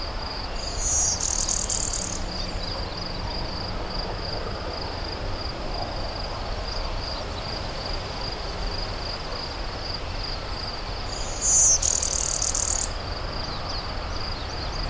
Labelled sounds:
Blue-winged Warbler (Vermivora cyanoptera)
- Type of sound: call, song
- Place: Michigan, Petersburg SGA, United States
- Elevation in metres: 250
- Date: 2008-05-22